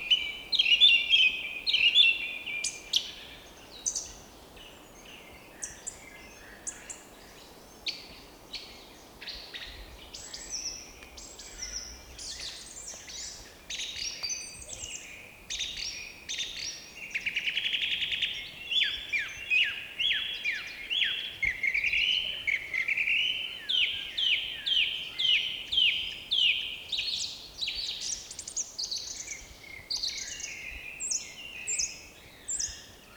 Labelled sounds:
Song Thrush (Turdus philomelos)
- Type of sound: song